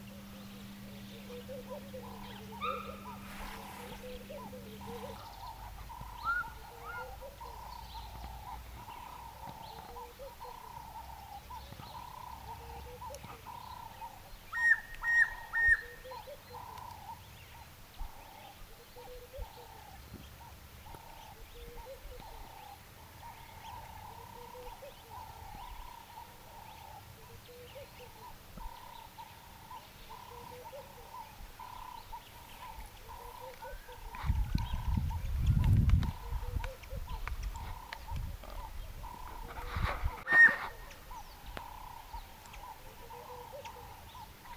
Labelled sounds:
Common Scimitarbill (Rhinopomastus cyanomelas)
- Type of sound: call
- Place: Florisbad office area, Soutpan, Free State, South Africa
- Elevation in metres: 1300
- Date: 2022-05-13 07:00